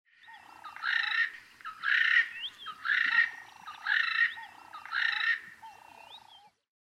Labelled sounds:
Yellow-necked Spurfowl (Pternistis leucoscepus)
- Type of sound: call
- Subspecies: leucoscepus
- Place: West of Negele, Ethiopia
- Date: 2015-12-13 18:00